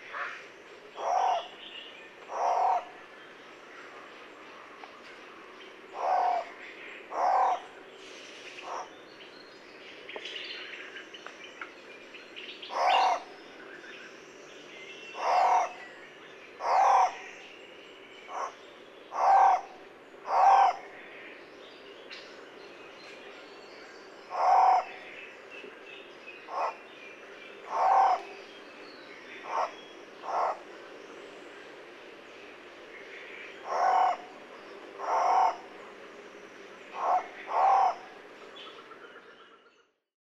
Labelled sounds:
Guinea Turaco (Tauraco persa)
- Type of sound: call